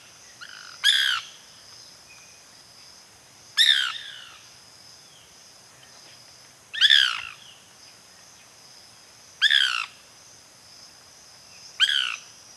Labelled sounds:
White Woodpecker (Melanerpes candidus)
- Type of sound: call